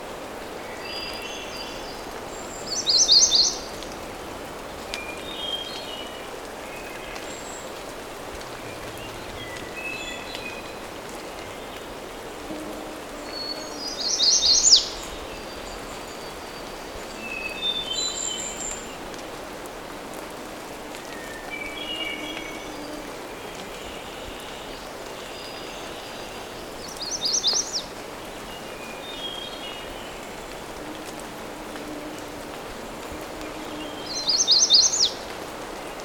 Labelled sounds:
Magnolia Warbler (Setophaga magnolia)
- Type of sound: song
- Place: Katahdin Woods & Waters National Monument, Sandbank Camp area, Penobscot County, Maine, United States
- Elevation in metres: 220
- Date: 2018-07-02 8:42
- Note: Recorded in boreal habitat shortly after it stopped raining. Equipment: Sony PCM-M10 and a Sennheiser ME67. Edits: trimmed and normalized to -3 dB